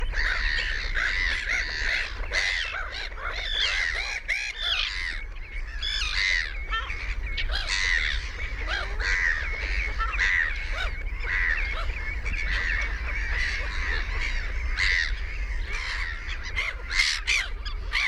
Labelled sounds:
Black-headed Gull (Chroicocephalus ridibundus)
- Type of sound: alarm call, call, flight call
- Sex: female, male
- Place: Suffolk Coastal District (near Gedgrave), Suffolk, England, United Kingdom
- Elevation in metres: 0
- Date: 2000-04-29 05:55
- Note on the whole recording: Black-headed gull colony calls ... RSPB Havergate Island ... Belpers Lagoon ... not filtered ... parabolic